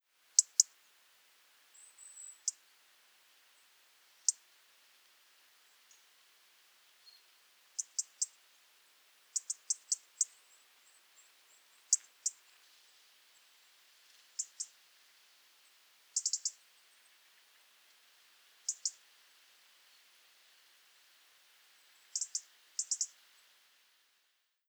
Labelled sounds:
European Robin (Erithacus rubecula)
- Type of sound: call
- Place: Sääre, Saaremaa Parish, Saare maakond, Estonia
- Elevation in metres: 0
- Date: 2021-10-14 06:30